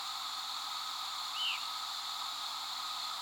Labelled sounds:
Grey-cheeked Thrush (Catharus minimus)
- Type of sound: nocturnal flight call
- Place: Hazen St. 2 WB (near Norwich), Windsor County, Vermont, United States
- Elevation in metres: 170
- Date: 2022-09-29 00:38